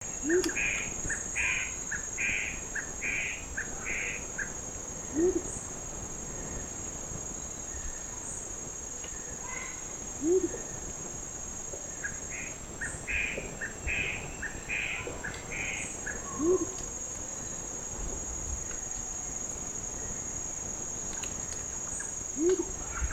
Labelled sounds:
Amazonian Motmot (Momotus momota)
- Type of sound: song
- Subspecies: cametensis
- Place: Novo Repartimento, Pará, Brazil
- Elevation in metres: 150
- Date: 2018-01-20 07:00